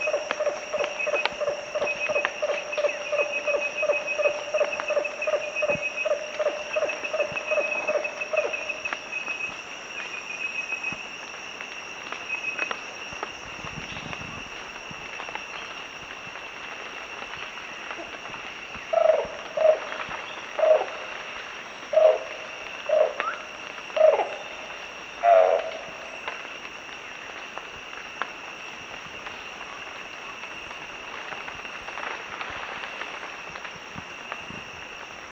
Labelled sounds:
Great Blue Turaco (Corythaeola cristata)
- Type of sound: call